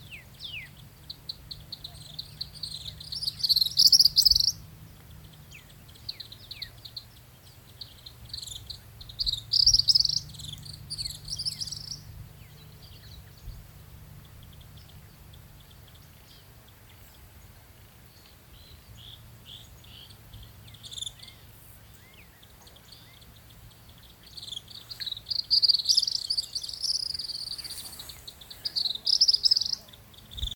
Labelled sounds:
Tropical Kingbird (Tyrannus melancholicus)
- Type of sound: song
- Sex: male
- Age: adult
- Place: Ruidosa, Presidio County, Texas, United States
- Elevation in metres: 850
- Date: 2023-07-31 08:30